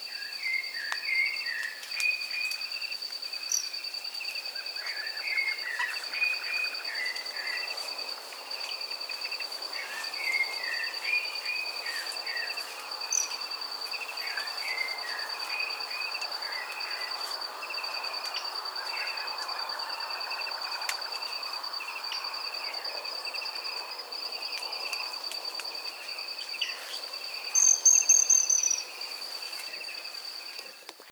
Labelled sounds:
Ochraceous Piculet (Picumnus limae)
- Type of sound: song